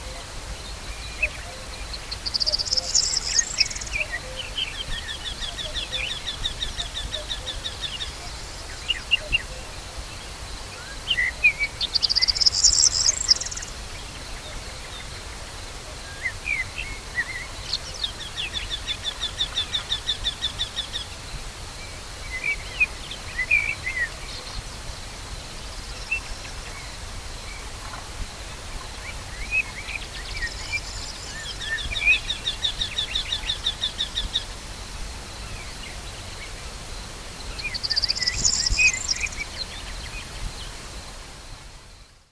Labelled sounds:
Eurasian Wryneck (Jynx torquilla)
- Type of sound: song